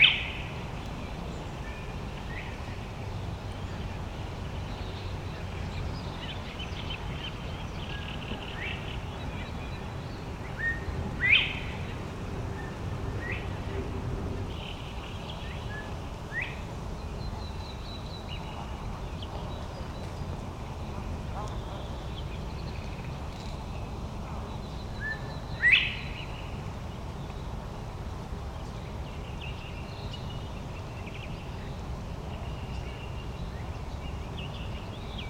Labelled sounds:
Northern Bobwhite (Colinus virginianus)
- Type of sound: song